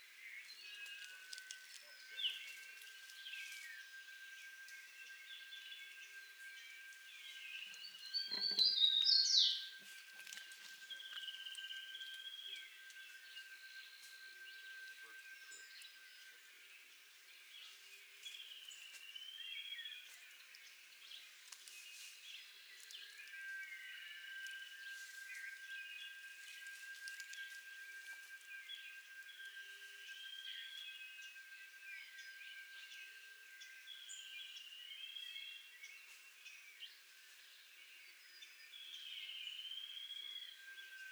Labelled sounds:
Fan-tailed Warbler (Basileuterus lachrymosus)